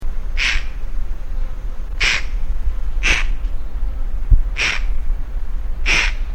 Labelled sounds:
Thrush-like Wren (Campylorhynchus turdinus)
- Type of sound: call
- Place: General location in Beni department, Beni, Bolivia
- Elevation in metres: 125
- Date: 1998-06-19 11:31
- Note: LNS #101738